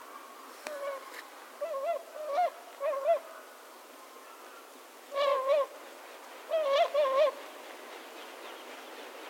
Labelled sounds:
Tundra Swan (Cygnus columbianus)
- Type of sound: flight call
- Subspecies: bewickii
- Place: North Norfolk District (near Hickling), Norfolk, England, United Kingdom
- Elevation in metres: 0
- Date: 2021-12-31 08:00
- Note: 4 flew overhead and made these calls to each other